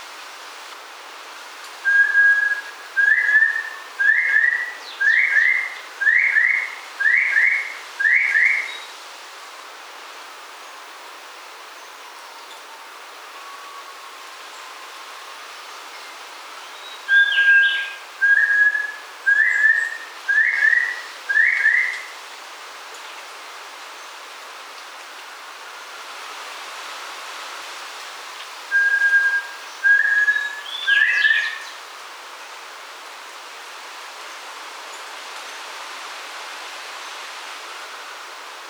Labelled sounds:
Rufous-throated Partridge (Arborophila rufogularis)
- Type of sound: song